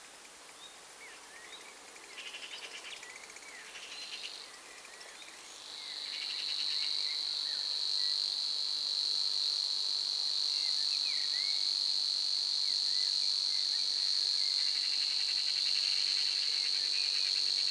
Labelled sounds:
Savi's Warbler (Locustella luscinioides)